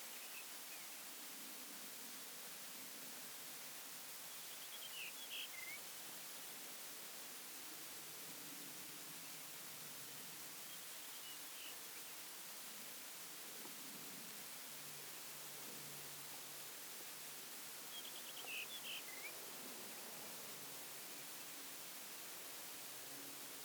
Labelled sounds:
Common Rock Thrush (Monticola saxatilis)
- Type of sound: song